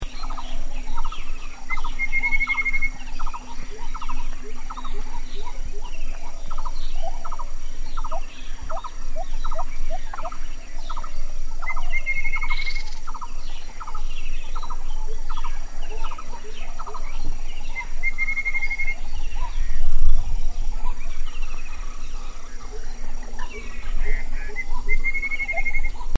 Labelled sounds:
Buff-chested Babbler (Cyanoderma ambiguum)
- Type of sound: song
- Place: Tea estate near Kaziranga National Park, India
- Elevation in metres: 100
- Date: 2011-04-11 07:00